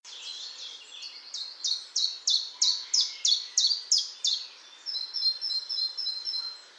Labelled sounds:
Common Chiffchaff (Phylloscopus collybita)
- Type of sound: song
- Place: Geel, Antwerpen, Vlaanderen, Belgium
- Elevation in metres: 20
- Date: 2020-05-03 07:05